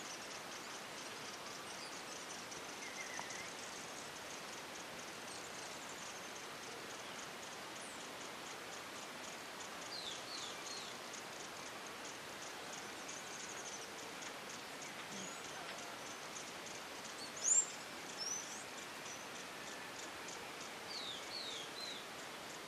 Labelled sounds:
Amazilia Hummingbird (Amazilis amazilia)